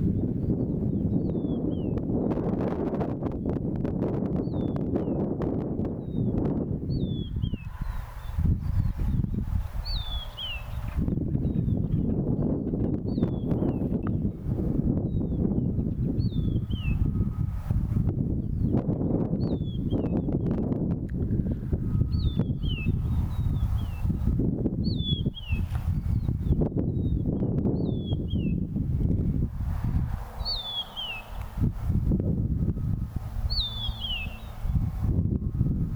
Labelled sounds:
Rufous-naped Lark (Mirafra africana)
- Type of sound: call